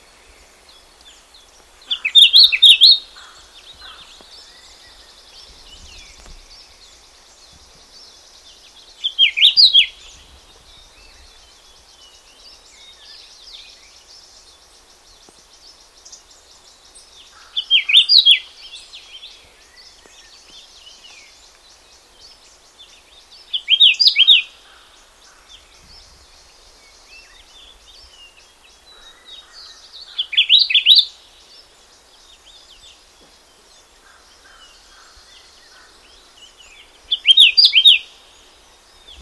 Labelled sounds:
Bianchi's Warbler (Phylloscopus valentini)
- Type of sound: song
- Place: Jiuzhaigou, China
- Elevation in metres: 2300
- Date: 2015-05-29 10:00